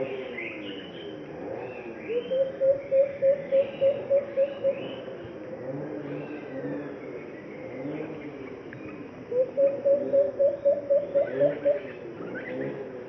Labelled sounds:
White-eared Brown Dove (Phapitreron leucotis)
- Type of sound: song
- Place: Tabunan Forest, Cebu, Central Visayas, Philippines
- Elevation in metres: 500
- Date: 2016-05-15 08:30